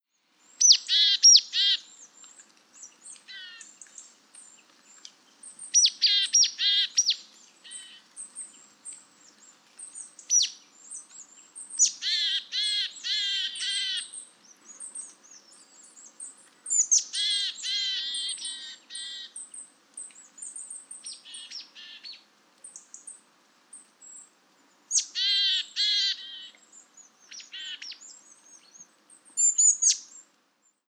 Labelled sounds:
Willow Tit (Poecile montanus)
- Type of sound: call
- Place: Åsmyran, Umeå, Västerbottens län, Sweden
- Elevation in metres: 50
- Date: 2022-07-29 07:00